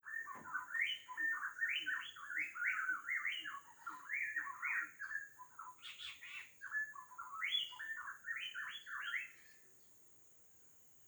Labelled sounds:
Northern Variable Pitohui (Pitohui kirhocephalus)
- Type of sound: call, song
- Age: adult
- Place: Lumi, Aitape-Lumi District, Sandaun Province, Papua New Guinea
- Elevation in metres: 500
- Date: 2023-07-04 08:58